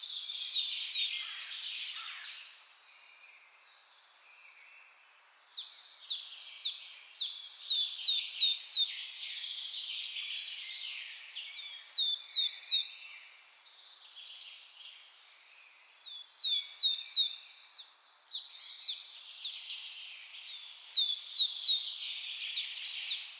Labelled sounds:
Willow Tit (Poecile montanus)
- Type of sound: song